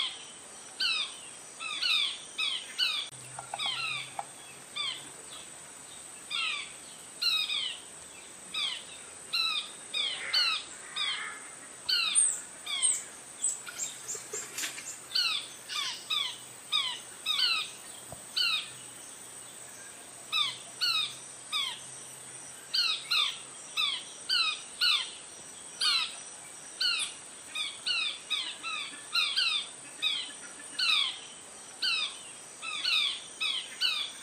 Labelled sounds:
Dusky-chested Flycatcher (Myiozetetes luteiventris)
- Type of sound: call